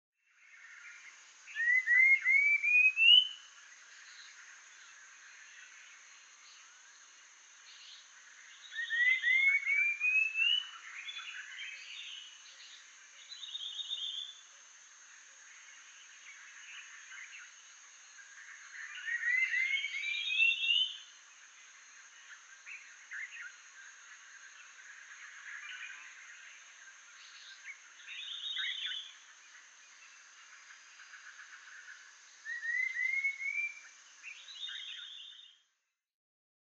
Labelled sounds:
Fraser's Rufous Thrush (Stizorhina fraseri)
- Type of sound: song
- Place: Mad Man's crossing, Jimbe drainage, North-western province, Zambia
- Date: 2019-09-23 05:45